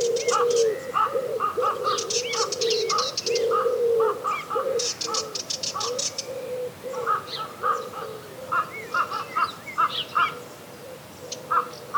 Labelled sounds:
Northern Raven (Corvus corax)